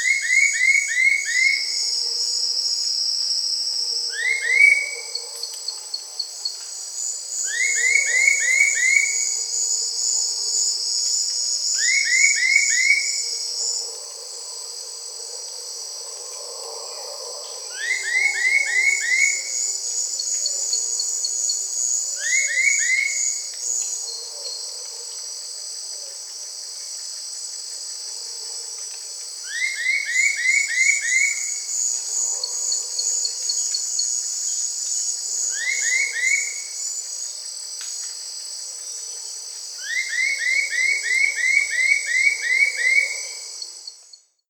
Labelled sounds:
Citron-bellied Attila (Attila citriniventris)
- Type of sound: call